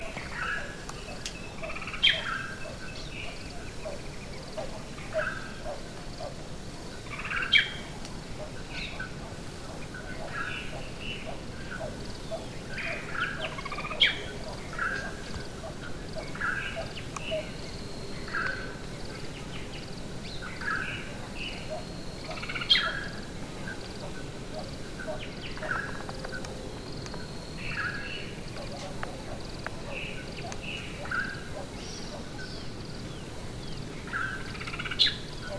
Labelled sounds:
Greyish Mourner (Rhytipterna simplex)
- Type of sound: song
- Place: Itanhaém, Sao Paulo, Brazil
- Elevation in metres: 0
- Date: 2004-08-12 09:45
- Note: ID certainty 100%. (Archiv. tape 336 side A track 5 seq. C)